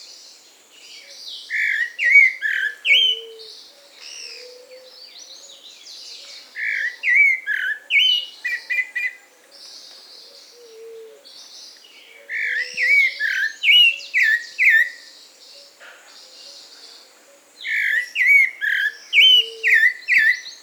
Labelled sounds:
Pale-breasted Thrush (Turdus leucomelas)
- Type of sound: song